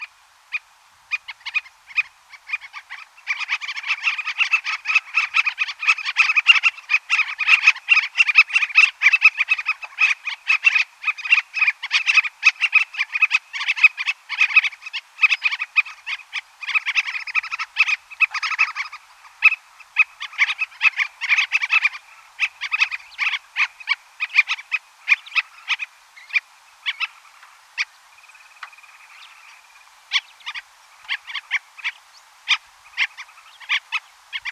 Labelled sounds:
Andean Flicker (Colaptes rupicola)
- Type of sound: call
- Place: Yanashalla Pass, Ancash, Peru
- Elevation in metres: 4500
- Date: 2008-07-27 08:30
- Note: ID certainty 100%. (Archiv. tape 532 side A track 180 seq. A)